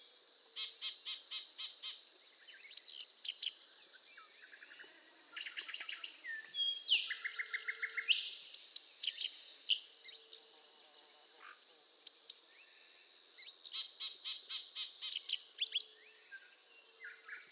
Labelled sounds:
Five-striped Sparrow (Amphispizopsis quinquestriata)
- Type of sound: song